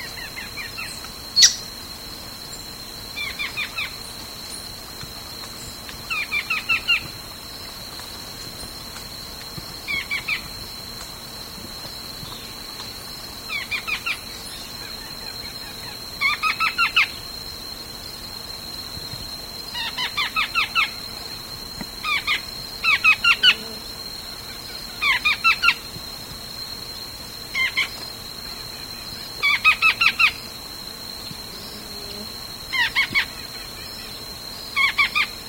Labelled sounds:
Black-bellied Antwren (Formicivora melanogaster)
- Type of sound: call